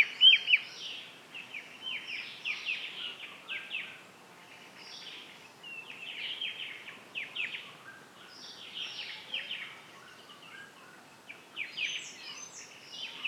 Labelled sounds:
Himalayan Shrike-babbler (Pteruthius ripleyi)
- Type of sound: song